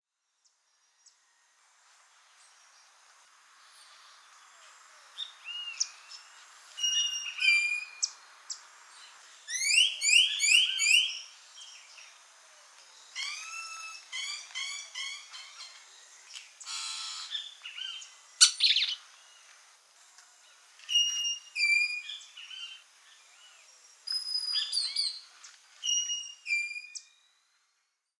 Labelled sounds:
Great-tailed Grackle (Quiscalus mexicanus)
- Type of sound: call, song
- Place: Lajas Adentro, San Felíx, Provincia de Chiriquí, Panama
- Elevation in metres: 80
- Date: 2023-12-06 06:34